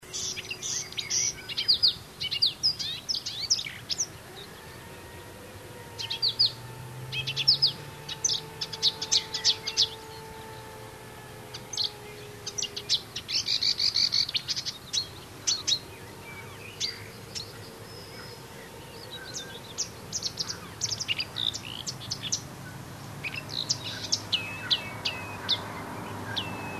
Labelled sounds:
Marsh Warbler (Acrocephalus palustris)
- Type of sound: song
- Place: Mørdrup, Denmark
- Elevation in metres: 24
- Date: 1982-06-03